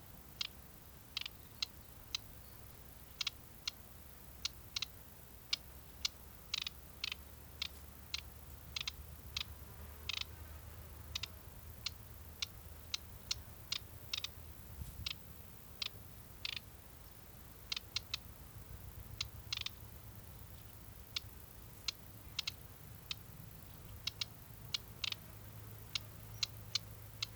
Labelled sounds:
Sedge Warbler (Acrocephalus schoenobaenus)